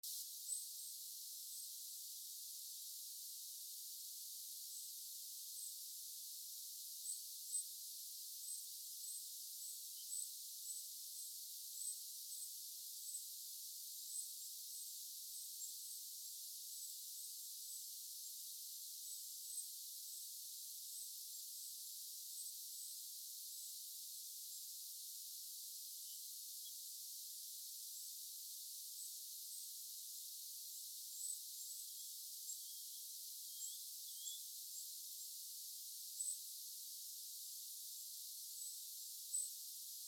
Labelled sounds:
Goldcrest (Regulus regulus)
- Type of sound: call, song
- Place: augsburg-siebentischwald-ehem. behringer hof, Germany
- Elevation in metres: 500
- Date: 2017-03-11 18:00